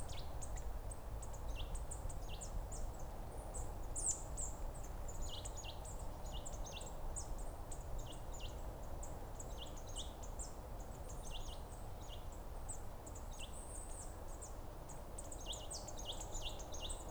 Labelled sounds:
Marsh Tit (Poecile palustris)